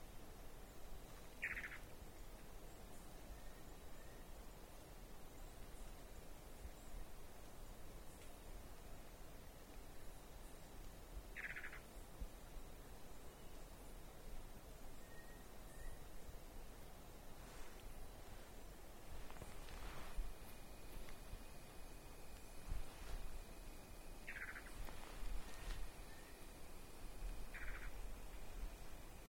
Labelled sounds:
Bicolored Antvireo (Dysithamnus occidentalis)
- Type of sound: call